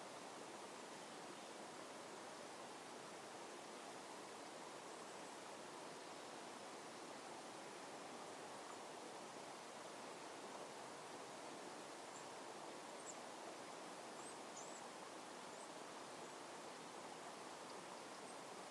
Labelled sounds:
Common Kingfisher (Alcedo atthis)
- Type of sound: flight call